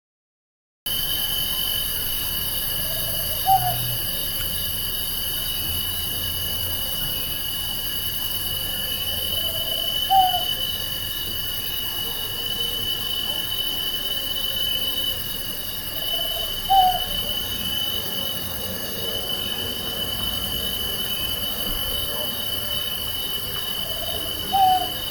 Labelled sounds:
Tropical Screech Owl (Megascops choliba)
- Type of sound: call, song
- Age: adult
- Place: Dagua, Valle del Cauca, Colombia
- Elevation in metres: 1600
- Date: 2021-07-07 19:00